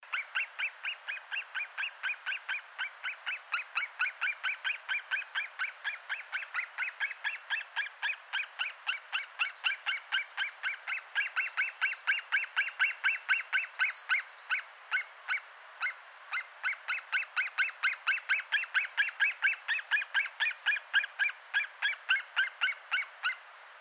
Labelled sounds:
Bearded Guan (Penelope barbata)
- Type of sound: call
- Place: Parque Nacional Podocarpus - Sector Cajanuma (Loja), Ecuador
- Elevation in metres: 2800
- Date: 2015-07-14 08:00